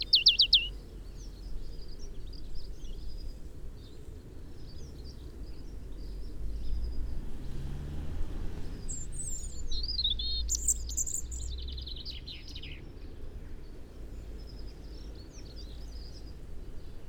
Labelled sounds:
European Robin (Erithacus rubecula)
- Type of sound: song